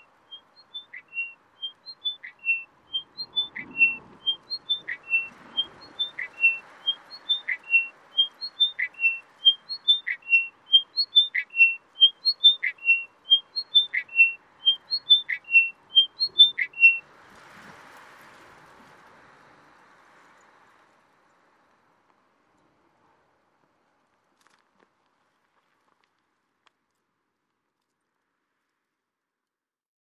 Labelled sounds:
Chiming Wedgebill (Psophodes occidentalis)
- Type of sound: song